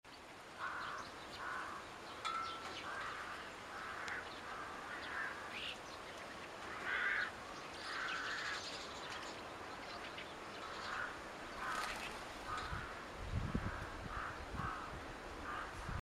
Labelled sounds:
Rook (Corvus frugilegus)
- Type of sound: call
- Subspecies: frugilegus
- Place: Toky, Pidvolochys'kyi district, Ternopil's'ka oblast, Ukraine
- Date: 2017-10-14 10:20